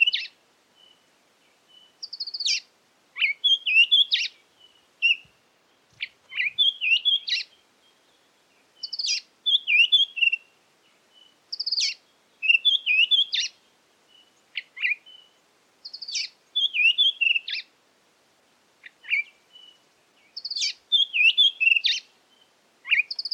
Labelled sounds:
White-browed Scrub Robin (Cercotrichas leucophrys)
- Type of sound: song